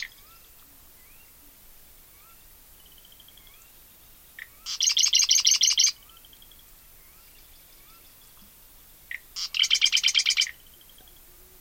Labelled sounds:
Marsh Wren (Cistothorus palustris)
- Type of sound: song